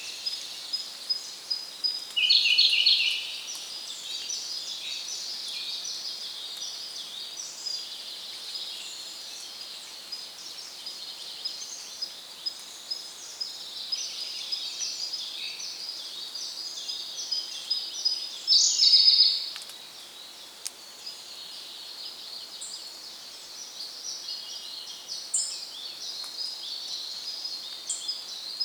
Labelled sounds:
Common Chiffchaff (Phylloscopus collybita)
- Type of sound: song